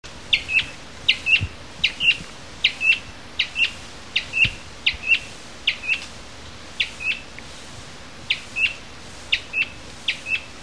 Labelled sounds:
Rusty-backed Antwren (Formicivora rufa)
- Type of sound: call
- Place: About 1.5 km north of El Porvenir. El Porvenir, Beni Biological Station (Beni)., Bolivia
- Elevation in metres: 200
- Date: 1995-09-02